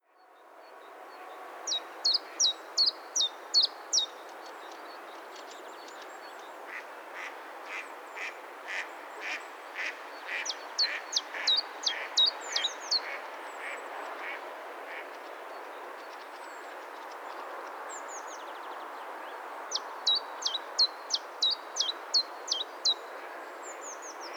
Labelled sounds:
Common Chiffchaff (Phylloscopus collybita)
- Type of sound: song
- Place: Tychy, Tychy, śląskie, Poland
- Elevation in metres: 260
- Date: 2020-03-28 07:05